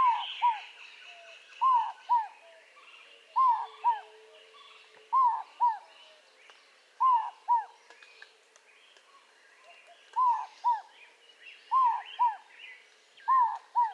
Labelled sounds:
Inca Dove (Columbina inca)
- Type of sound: song